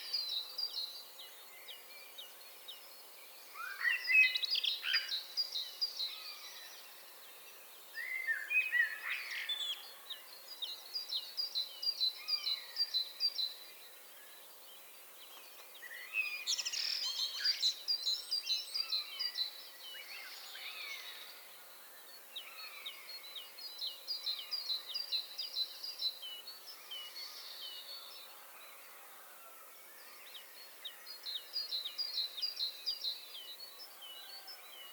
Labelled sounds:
Common Blackbird (Turdus merula)